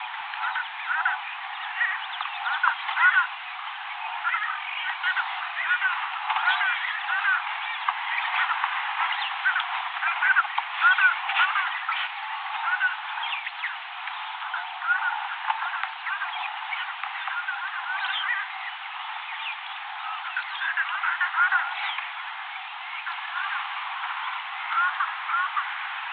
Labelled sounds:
White-bellied Bustard (Eupodotis senegalensis)
- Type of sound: song
- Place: Bariadi, Shinyanga Region, Tanzania
- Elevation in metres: 1600
- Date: 2018-06-12 07:30